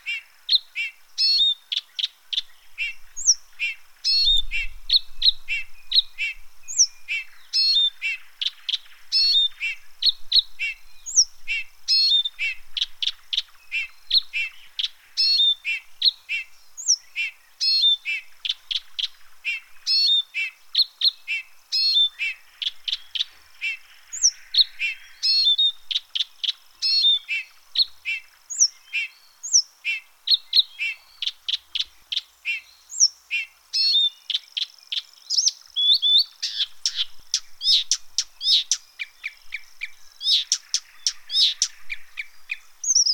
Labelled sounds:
Blyth's Reed Warbler (Acrocephalus dumetorum)